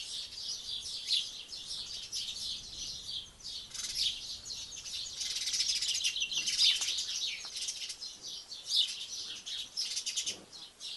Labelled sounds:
House Sparrow (Passer domesticus)